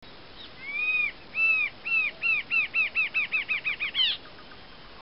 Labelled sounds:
Rufous-capped Antshrike (Thamnophilus ruficapillus)
- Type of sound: song
- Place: Estância Santa Maria - Jaguarão, Rio Grande do Sul, Brazil
- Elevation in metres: 25
- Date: 2006-09-16 12:48